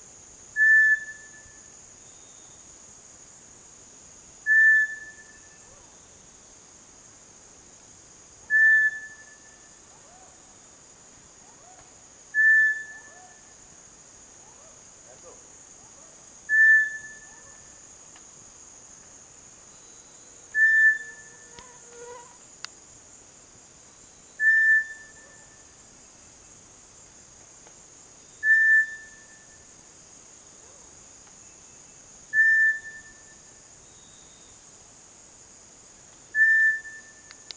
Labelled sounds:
Cinereous Tinamou (Crypturellus cinereus)
- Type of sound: song